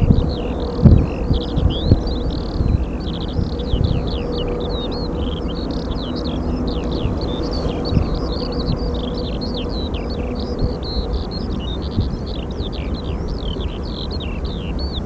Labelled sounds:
Eurasian Skylark (Alauda arvensis)
- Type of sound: song